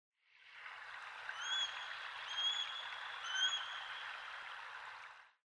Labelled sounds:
Bald Eagle (Haliaeetus leucocephalus)
- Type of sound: call
- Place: Libby Dam. Libby, Montana, United States
- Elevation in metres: 800
- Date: 2011-06-04 06:36